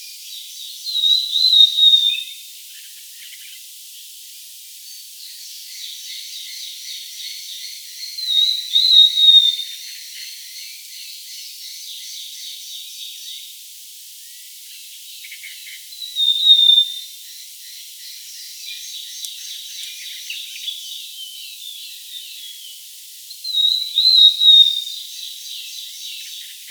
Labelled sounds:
Swynnerton's Robin (Swynnertonia swynnertoni)
- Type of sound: song
- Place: Suni camp, Chita Forest, southern Udzungwa Scarp, Tanzania
- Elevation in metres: 1502
- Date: 2019-07-22 06:33
- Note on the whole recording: Volume increase and an aggressive high pass applied using Audacity